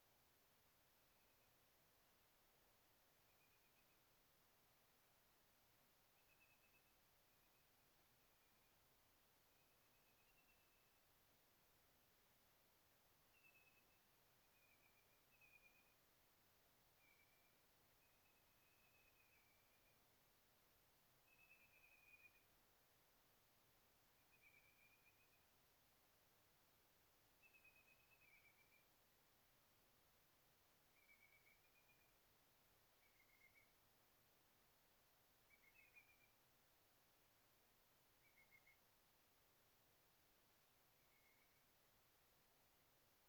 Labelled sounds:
Eurasian Whimbrel (Numenius phaeopus)
- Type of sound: nocturnal flight call
- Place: Minnertsga, Waadhoeke, Friesland, Netherlands
- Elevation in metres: 0
- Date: 2021-05-08 00:30